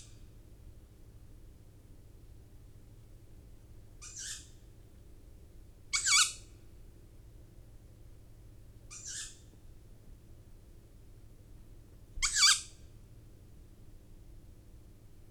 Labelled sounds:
Tawny Owl (Strix aluco)
- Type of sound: call